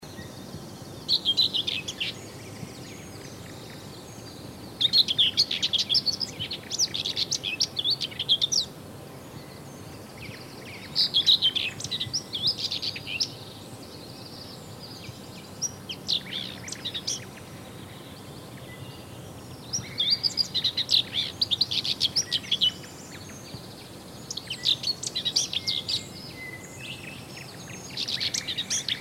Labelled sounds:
Common Whitethroat (Curruca communis)
- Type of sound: song
- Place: Hove grusgrav, Denmark
- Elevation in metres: 15
- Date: 1982-05-14 07:00